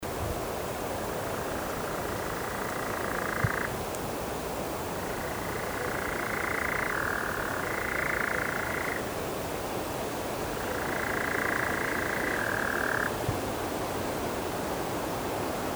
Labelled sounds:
European Nightjar (Caprimulgus europaeus)
- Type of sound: song
- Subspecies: europaeus
- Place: Wealden District (near Chelwood Gate), East Sussex, England, United Kingdom
- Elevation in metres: 180
- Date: 2014-07-14 21:47
- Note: Short song phrases, seemed to be made between feeding bouts